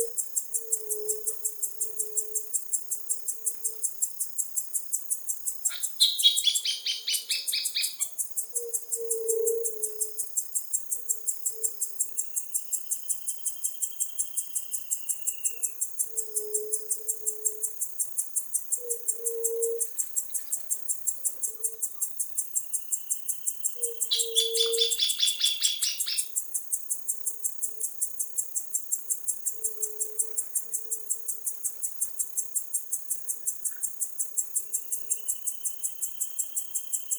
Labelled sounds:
Planalto Woodcreeper (Dendrocolaptes platyrostris)
- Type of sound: call